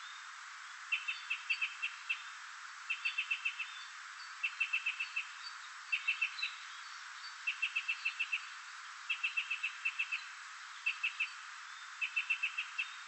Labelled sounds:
Red Crossbill (Loxia curvirostra)
- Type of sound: call